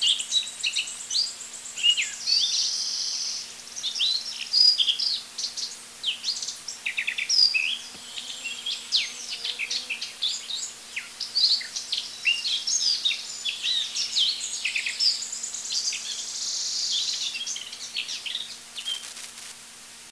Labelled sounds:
Eurasian Blackcap (Sylvia atricapilla)
- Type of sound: song